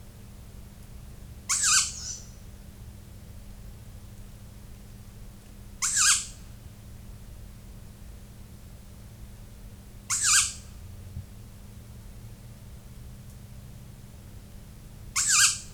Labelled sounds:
Tawny Owl (Strix aluco)
- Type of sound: begging call